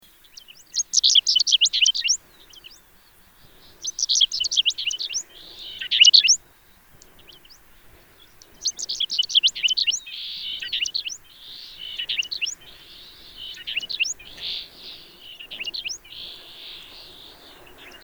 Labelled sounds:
Correndera Pipit (Anthus correndera)
- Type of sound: song
- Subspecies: chilensis
- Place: Cerro Negro, Tierra del Fuego, XII Region, Chile
- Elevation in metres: 60
- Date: 2011-10-26 12:20
- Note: natural vocalization; song during a flight display